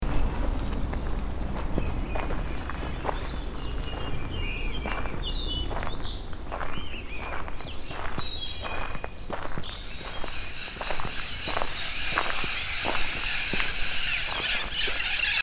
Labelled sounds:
Fulvous-headed Brushfinch (Atlapetes fulviceps)
- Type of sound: call, song
- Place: Alto del Monolito, PN Calilegua, Jujuy, Argentina
- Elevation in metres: 1900
- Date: 2013-01-25 11:00